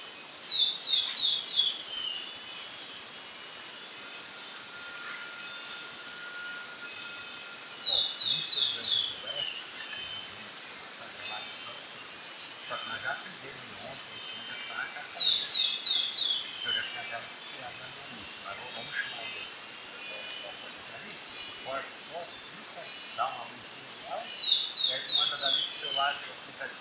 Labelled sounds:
Dusky-capped Woodcreeper (Lepidocolaptes fuscicapillus)
- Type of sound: song
- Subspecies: layardi
- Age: adult
- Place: Sinop, Mato Grosso, Estrada Clotilde, Brazil
- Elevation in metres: 380
- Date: 2022-09-20 16:32
- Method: in the hand